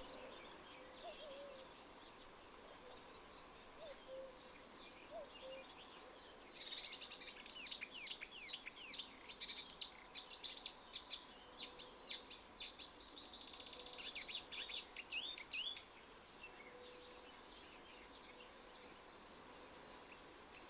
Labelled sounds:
Marsh Warbler (Acrocephalus palustris)
- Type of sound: song